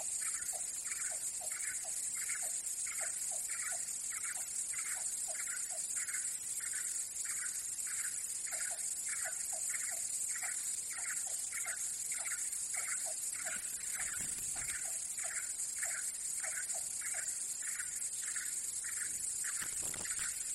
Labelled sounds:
Blue-eared Barbet (Psilopogon duvaucelii)
- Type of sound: song
- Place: Fraser's Hill, Pahang, Malaysia
- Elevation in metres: 1200
- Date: 2015-03-15 18:30